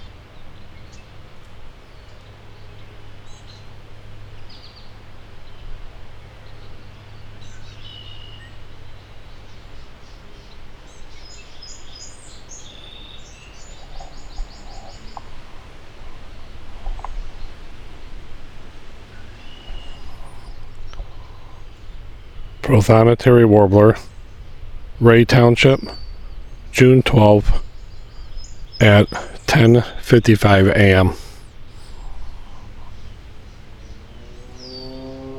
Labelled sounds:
Prothonotary Warbler (Protonotaria citrea)
- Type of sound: song